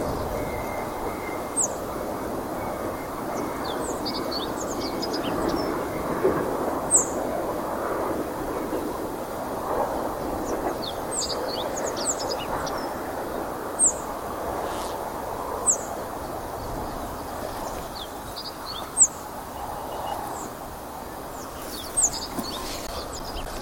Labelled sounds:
Godlewski's Bunting (Emberiza godlewskii)
- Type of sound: song